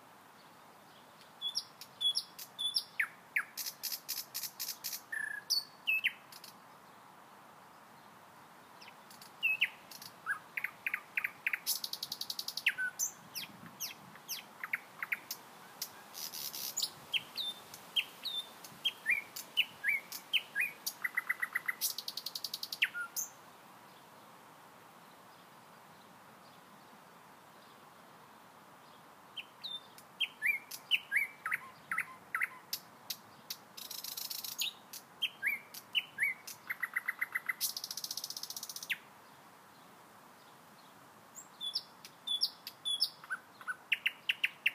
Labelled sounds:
Thrush Nightingale (Luscinia luscinia)
- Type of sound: song